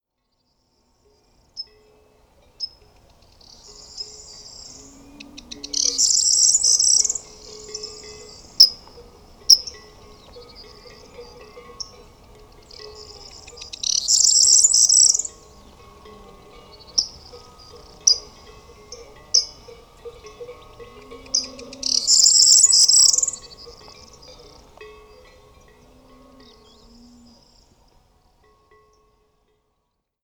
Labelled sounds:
Corn Bunting (Emberiza calandra)
- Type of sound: call, song
- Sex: male
- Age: adult
- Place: Paludi, Province of Cosenza, Calabria, Italy
- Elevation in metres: 200
- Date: 2022-04-15 18:34